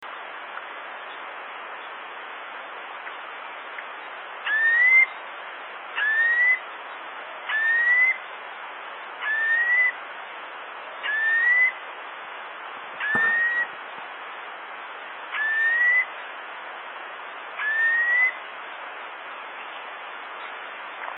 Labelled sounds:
Planalto Tyrannulet (Phyllomyias fasciatus)
- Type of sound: call
- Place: Parque Nacional Aparados da Serra, Cambará do Sul, RS, Brazil
- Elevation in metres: 920